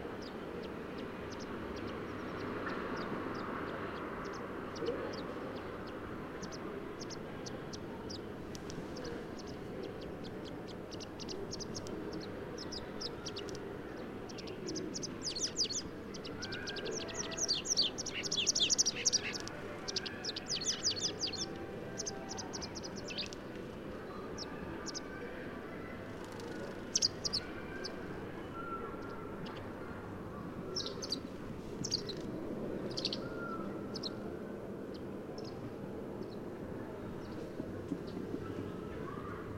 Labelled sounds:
White Wagtail (Motacilla alba)